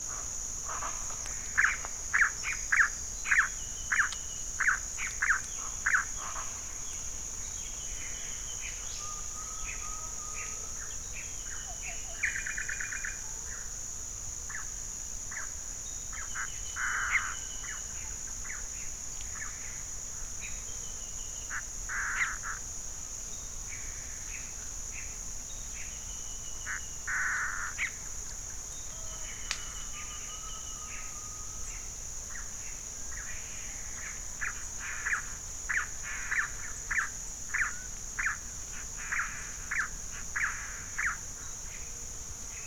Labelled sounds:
Mato Grosso Antbird (Cercomacra melanaria)